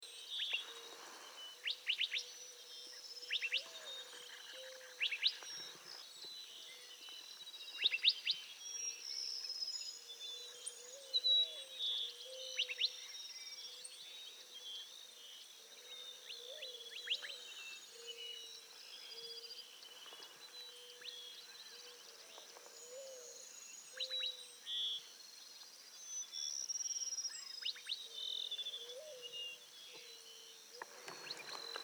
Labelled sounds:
Curve-billed Thrasher (Toxostoma curvirostre)
- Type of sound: call
- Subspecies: celsum
- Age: adult
- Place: Leslie Creek (lower), Cochise County, Arizona, United States
- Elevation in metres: 1300
- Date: 2022-08-14 06:19
- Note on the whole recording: different bird from recorded earlier (no 1, XC777153), this just upstream, perhaps a different territory, audible at the same time; E Davis Rd at Leslie Creek; interval shortened at 0:33 for more from one or more distant birds in territory no 2; Chiricahua celsum vocal type